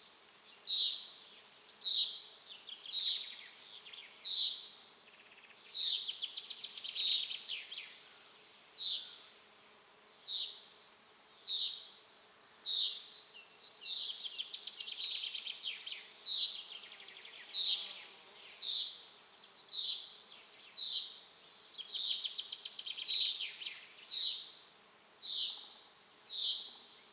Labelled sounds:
Common Chaffinch (Fringilla coelebs)
- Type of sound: call